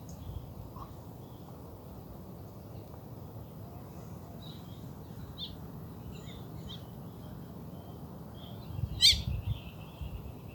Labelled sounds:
White-breasted Woodswallow (Artamus leucorynchus)
- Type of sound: flight call